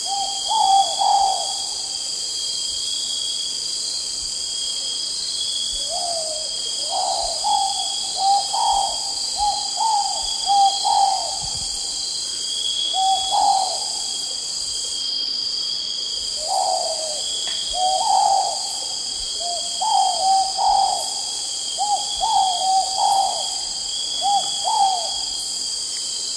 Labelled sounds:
Ochre-bellied Boobook (Ninox ochracea)